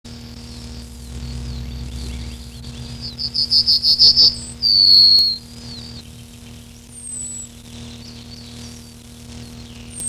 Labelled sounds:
Pine Bunting (Emberiza leucocephalos)
- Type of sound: alarm call, song
- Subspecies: leucocephalos
- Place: Ekhirit-Bulagatsky District, Irkutskaya oblast', Russian Federation
- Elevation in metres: 550
- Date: 1993-06-14 13:00